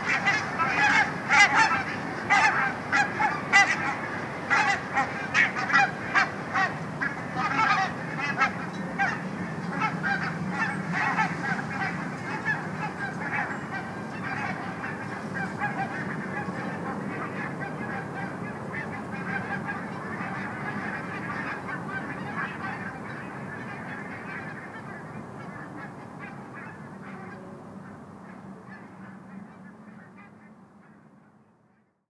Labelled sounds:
Barnacle Goose (Branta leucopsis)
- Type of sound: flight call